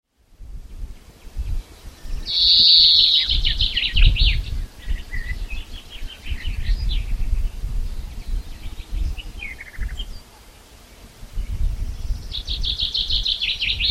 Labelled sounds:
European Greenfinch (Chloris chloris)
- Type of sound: call
- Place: Kozi moghili, Strelcha, Pazardzhik Province, Bulgaria
- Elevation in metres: 650
- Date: 2015-05-23 10:54